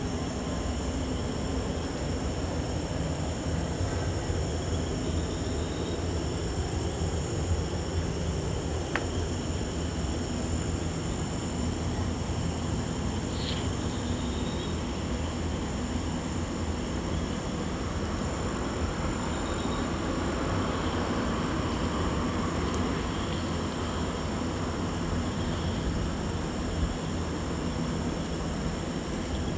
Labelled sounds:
Puerto Rican Red-eyed Frog (Eleutherodactylus antillensis)